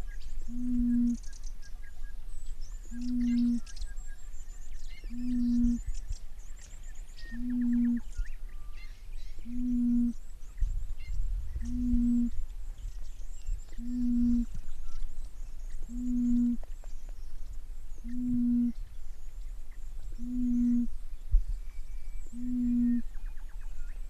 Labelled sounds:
Common Bronzewing (Phaps chalcoptera)
- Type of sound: song